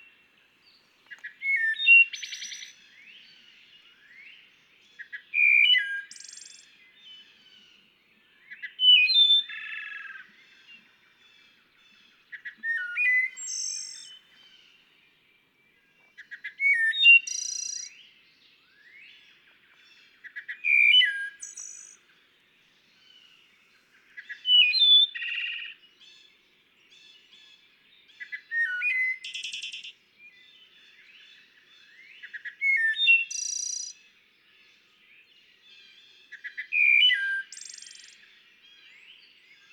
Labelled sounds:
Wood Thrush (Hylocichla mustelina)
- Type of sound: dawn song